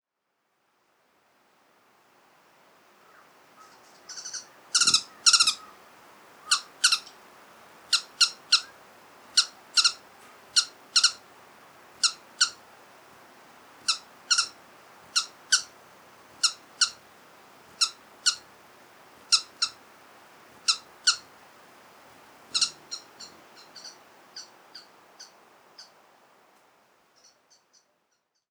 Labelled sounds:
Rufous-tailed Hummingbird (Amazilia tzacatl)
- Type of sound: call
- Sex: male
- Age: adult
- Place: Jaramillo, Boquete District, Chiriquí Province, Panama
- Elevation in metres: 1100
- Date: 2023-12-08 15:27